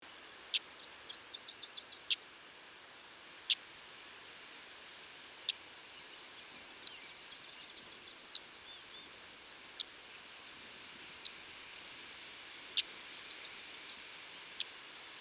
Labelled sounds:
Common Yellowthroat (Geothlypis trichas)
- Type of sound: alarm call
- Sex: female
- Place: Kasota Prairie, Le Sueur, Minnesota, United States
- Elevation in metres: 240
- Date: 2013-07-13 09:53
- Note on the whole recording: Female bird agitated by my presence, calling from a willow thicket along a small lake surrounded by prairie. After a little while, the male joined the female in the same bush, but remained silent through this recording. The calls in this recording are quite variable. Some are lower-pitched and "wetter", some higher and sharper. Recorded with Olympus LS-10S and homemade parabolic reflector. Quite windy, cool and very overcast. Recorded during a fairly short break in the rain